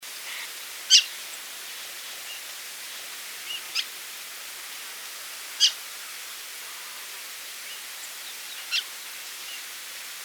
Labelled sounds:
Plumbeous Seedeater (Sporophila plumbea)
- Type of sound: call
- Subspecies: plumbea
- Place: Parque Nacional Serra da Canastra, São Roque de Minas, MG, Brazil
- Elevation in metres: 1350
- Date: 2002-10-30 16:10
- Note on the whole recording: Abandoned farm near Cachoeira do Rolinho. Natural calls by four males and one female plumaged bird